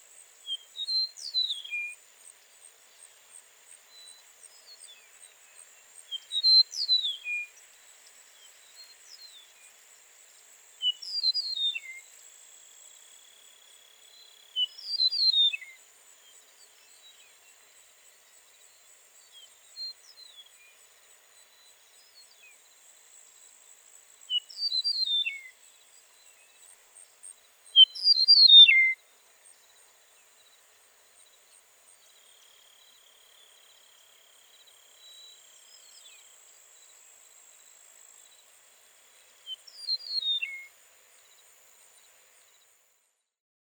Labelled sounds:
Eastern Meadowlark (Sturnella magna)
- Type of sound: song